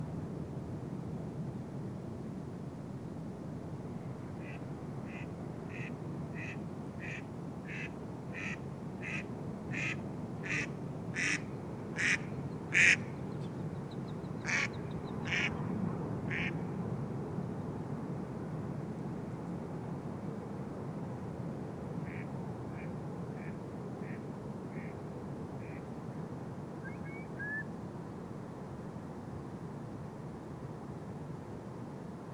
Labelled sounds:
Mallard (Anas platyrhynchos)
- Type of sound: nocturnal flight call
- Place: Ballyvoge, Cork, County Cork, Ireland
- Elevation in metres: 50
- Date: 2022-01-24 05:21